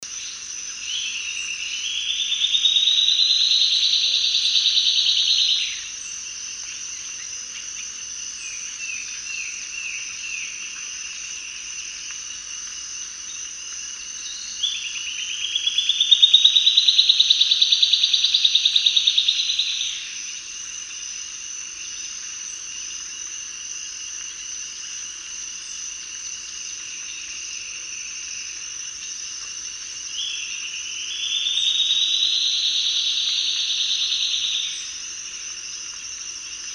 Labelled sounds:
Silvered Antbird (Sclateria naevia)
- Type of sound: song
- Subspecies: naevia
- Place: new Chinese connect rd JFK highway/Martin Luthere Kingweg, S Para, Suriname
- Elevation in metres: 10
- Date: 2019-08-05 06:32